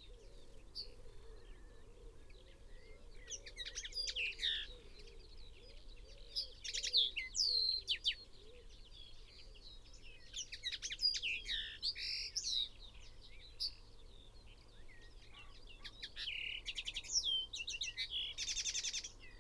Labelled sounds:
Common Linnet (Linaria cannabina)